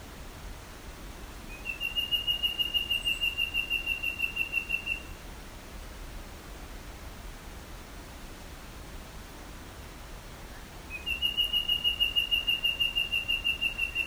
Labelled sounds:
Rufous-breasted Antpitta (Grallaricula leymebambae)
- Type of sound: song